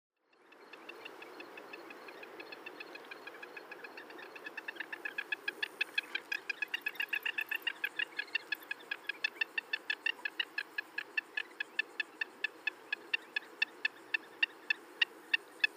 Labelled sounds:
Black-necked Stilt (Himantopus mexicanus)
- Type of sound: alarm call
- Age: juvenile
- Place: Biolab Road, Canaveral National Seashore, Brevard County, Florida, United States
- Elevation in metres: 0
- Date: 2013-07-16 08:56
- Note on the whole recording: some faint juvenile calls in middle of recording